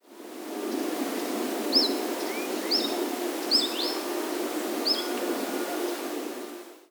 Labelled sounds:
Common Chiffchaff (Phylloscopus collybita)
- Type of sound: call
- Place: Gmina Białośliwie (near Dębówko Nowe), Powiat pilski, wielkopolskie, Poland
- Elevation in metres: 90
- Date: 2019-08-22 06:58